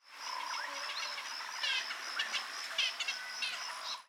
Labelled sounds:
Masked Finch (Poephila personata)
- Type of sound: call
- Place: Artemis Station, Queensland, Australia
- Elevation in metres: 110
- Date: 2018-08-28 09:30